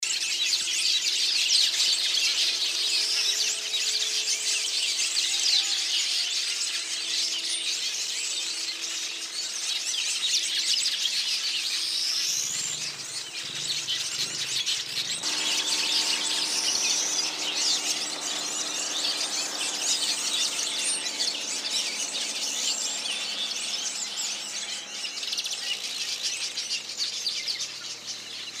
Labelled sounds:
Vieillot's Black Weaver (Ploceus nigerrimus)
- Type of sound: call, song
- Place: Hoima Kontiki Hotel, Hoima, Bunyoro District, Uganda
- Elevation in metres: 1124
- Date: 2010-06-22 6:52
- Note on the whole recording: call and song in active colony with Ploceus cucullatus, sounds of both species not really possible to tell apart; therefore same recording as 62802xc, uploaded for both species; location approximate